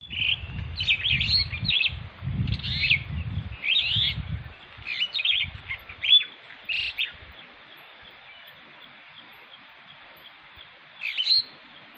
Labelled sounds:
Superb Starling (Lamprotornis superbus)
- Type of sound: call
- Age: adult
- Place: Mandegee farm, oloitoktok, Kenya
- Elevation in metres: 1500
- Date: 2020-11-17 5:31